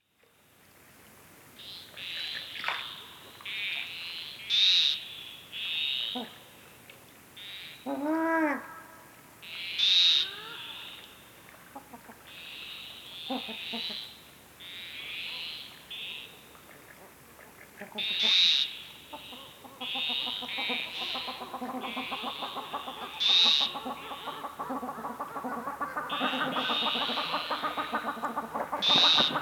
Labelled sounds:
Maned Duck (Chenonetta jubata)
- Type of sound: call, song
- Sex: female, male
- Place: Gilgai Wetland, Pilliga, New South Wales, Australia
- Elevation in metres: 220
- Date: 2020-06-28 03:30
- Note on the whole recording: Male and female calling at night. Male is the deeper, more strident call, female's is the softer nasal calls